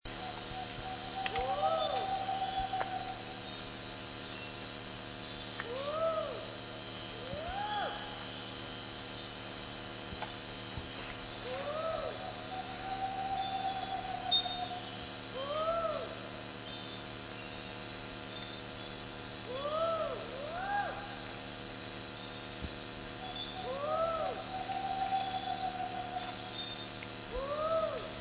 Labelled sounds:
Black-banded Owl (Strix huhula)
- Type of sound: call
- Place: Serra dos Carajás, PA, Brazil
- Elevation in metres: 400
- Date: 2008-08-14 21:00
- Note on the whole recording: land forest, on canopy. Not seen. There are short 'songs' of M. watsonii